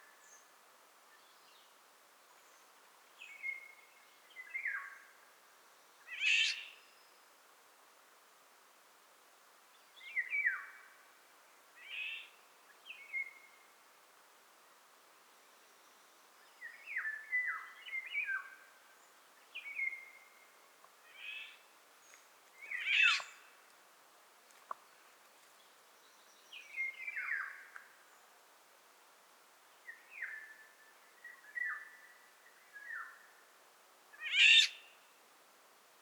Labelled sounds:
Eurasian Golden Oriole (Oriolus oriolus)